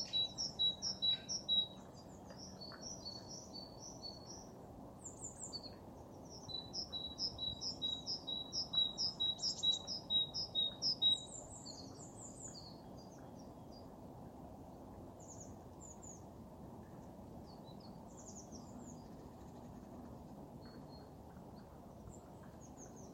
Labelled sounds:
Great Tit (Parus major)
- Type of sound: song